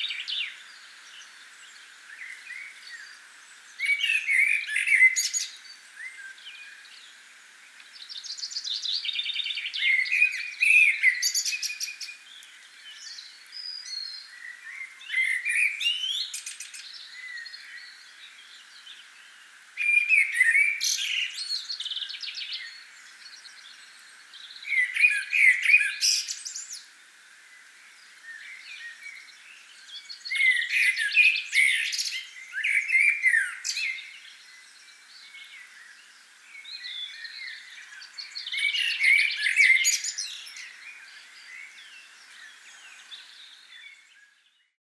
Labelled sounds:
Common Blackbird (Turdus merula)
- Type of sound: song